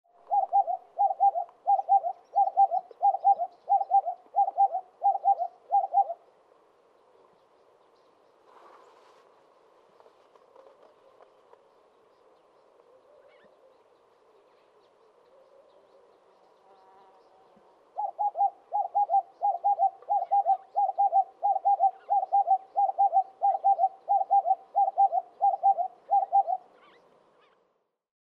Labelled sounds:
Vinaceous Dove (Streptopelia vinacea)
- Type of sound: song
- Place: Jemma Valley, Ethiopia
- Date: 2015-12-01 15:00